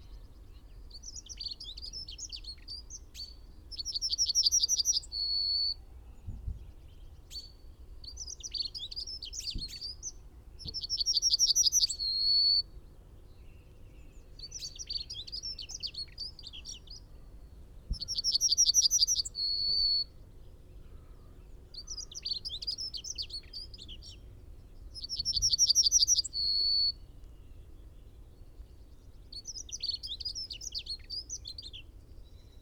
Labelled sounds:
Yellowhammer (Emberiza citrinella)